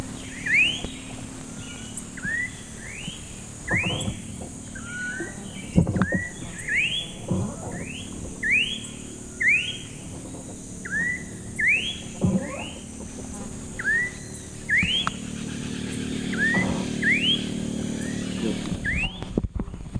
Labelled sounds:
Orange-backed Troupial (Icterus croconotus)
- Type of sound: song
- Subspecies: croconotus
- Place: Barranca (near San Lorenzo), Datem del Marañón Province, Loreto, Peru
- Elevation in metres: 130
- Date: 2022-11-06 16:00